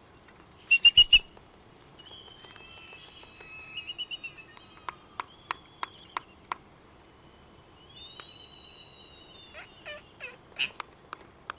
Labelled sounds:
Laysan Albatross (Phoebastria immutabilis)